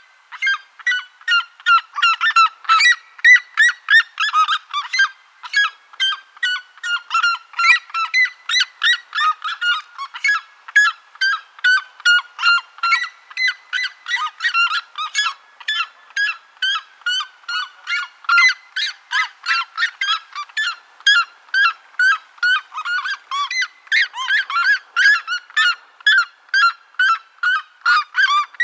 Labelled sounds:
Red-legged Seriema (Cariama cristata)
- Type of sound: song